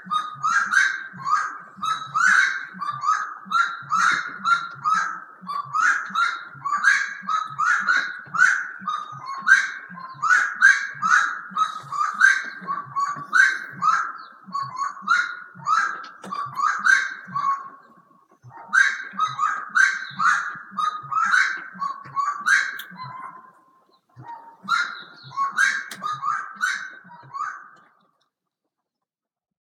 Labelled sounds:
Slaty-breasted Wood Rail (Aramides saracura)
- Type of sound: duet